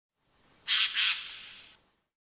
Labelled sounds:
Eurasian Jay (Garrulus glandarius)
- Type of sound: call
- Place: Farnebofjärdens Nationalpark, Uppland, Sweden
- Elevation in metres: 50
- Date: 2009-11-08